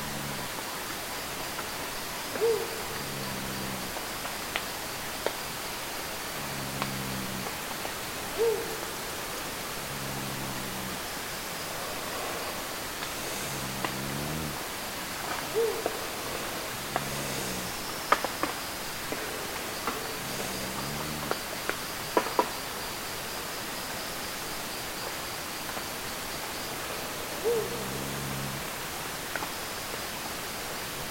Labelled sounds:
African Wood Owl (Strix woodfordii)
- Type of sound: call